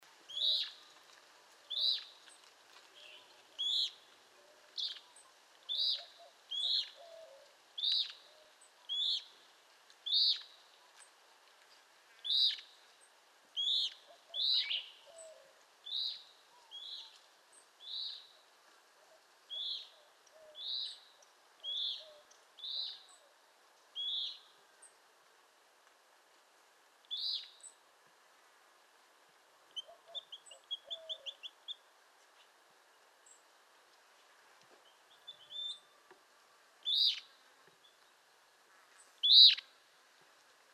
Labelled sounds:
Western Wood Pewee (Contopus sordidulus)
- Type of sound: call, interaction calls
- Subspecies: veliei
- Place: Rancho Santa Barbara, Sonora, Mexico
- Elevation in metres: 1200
- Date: 2018-05-12 15:09